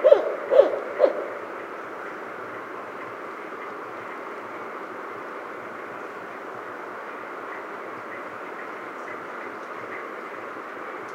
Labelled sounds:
Rufous-legged Owl (Strix rufipes)
- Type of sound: song